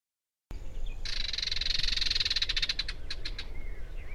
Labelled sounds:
Barred Warbler (Curruca nisoria)
- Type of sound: call
- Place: Sanov, Eastern Bohemia, Czech Republic
- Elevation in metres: 700
- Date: 2012-05-30 20:30